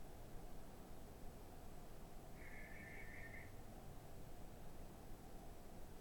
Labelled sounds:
Western Barn Owl (Tyto alba)
- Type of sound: call, flight call, nocturnal flight call
- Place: Stiens, Leeuwarden, Friesland, Netherlands
- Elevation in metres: 0
- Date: 2021-08-17 23:51